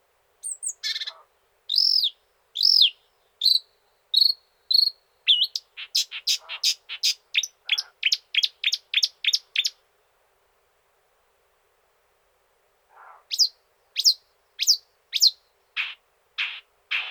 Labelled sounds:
Marsh Warbler (Acrocephalus palustris)
- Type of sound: song